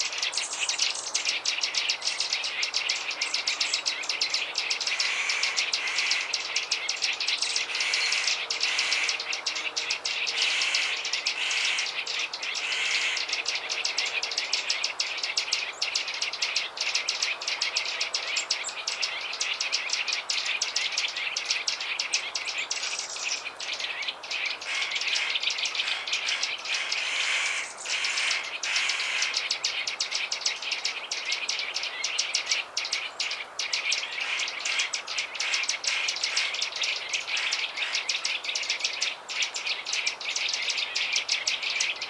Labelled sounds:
Eurasian Nuthatch (Sitta europaea)